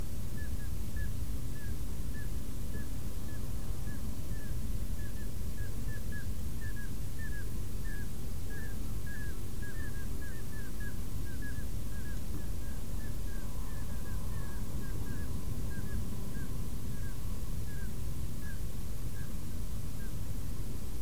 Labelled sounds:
Common Scoter (Melanitta nigra)
- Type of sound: flight call, nocturnal flight call
- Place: Great Britain (near Hunmanby), North Yorkshire, England, United Kingdom
- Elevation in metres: 60
- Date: 2021-04-12 23:39